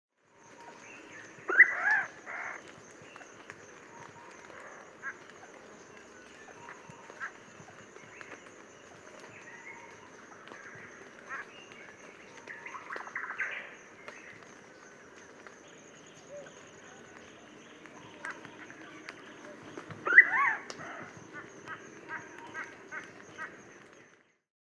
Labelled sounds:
African Pitta (Pitta angolensis)
- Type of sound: song
- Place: Mutulanganga area, Southern province, Zambia
- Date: 2017-12-06 09:30
- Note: Song and soft answering call of female